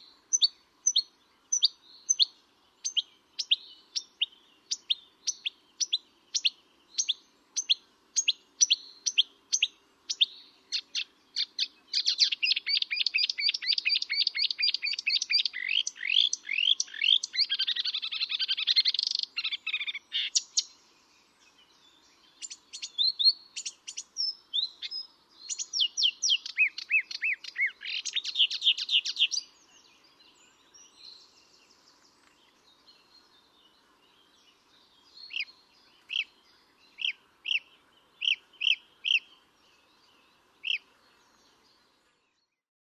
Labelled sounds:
Marsh Warbler (Acrocephalus palustris)
- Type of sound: song